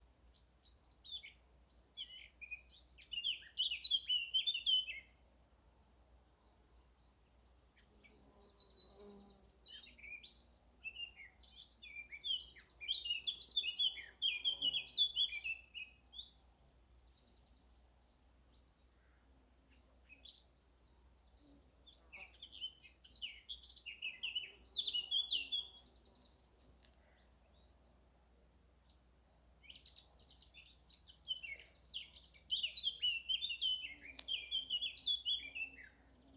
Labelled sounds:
Eurasian Blackcap (Sylvia atricapilla)
- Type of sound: song
- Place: Base Antincendio Boschivo Elicotteri Elifly (near Spezzano della Sila), Province of Cosenza, Calabria, Italy
- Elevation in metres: 1200
- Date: 2022-05-24 08:00